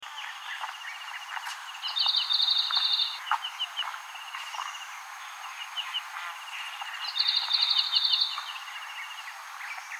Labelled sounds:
Chestnut-throated Apalis (Apalis porphyrolaema)
- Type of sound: song
- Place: Katimok Forest, Tugen Hills, Kenya
- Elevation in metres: 2300
- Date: 2014-11-08 10:00